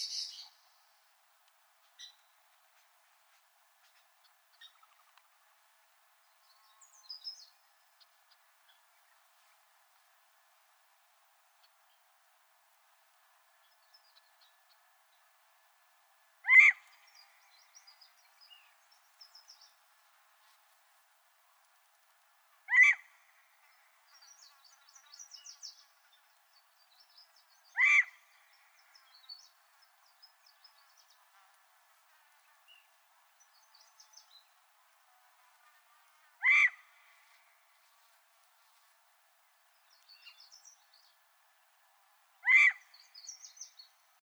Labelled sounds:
Scaled Quail (Callipepla squamata)